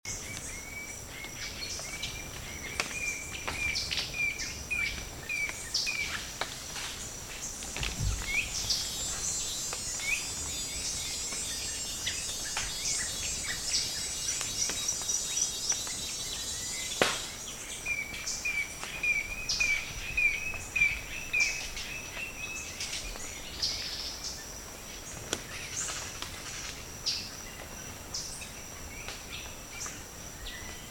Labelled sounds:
Yellow-throated Antwren (Myrmotherula ambigua)
- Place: PNN Chiribiquete, cunaré- Amú, Colombia
- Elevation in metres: 350
- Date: 2001-01-02